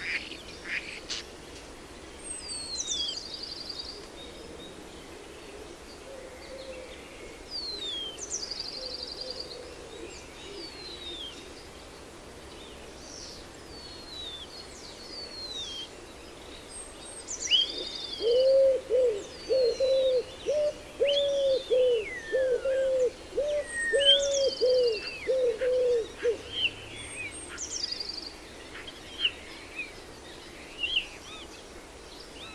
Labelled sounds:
Common Wood Pigeon (Columba palumbus)
- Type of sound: song